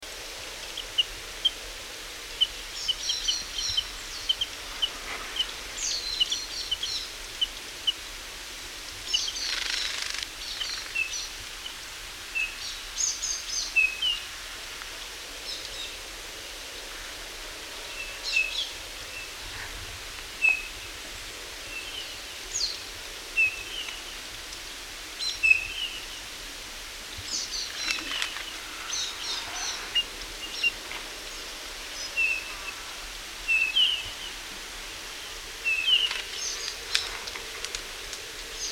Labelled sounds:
Red-headed Bullfinch (Pyrrhula erythrocephala)
- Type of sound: call
- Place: Dangchhu, old highway, Wangdue Phodrang, Bhutan
- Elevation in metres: 3400
- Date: 2019-11-11 08:56
- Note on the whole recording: Three birds all vocalizing softly